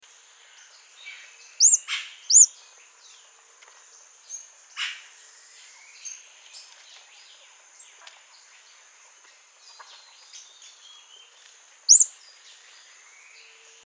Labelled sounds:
Orange-fronted Plushcrown (Metopothrix aurantiaca)
- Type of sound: song?
- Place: Yarinacocha, Ucayali, Peru
- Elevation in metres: 250
- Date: 2009-12-07 08:00
- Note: I think this is what Birds of Peru calls the song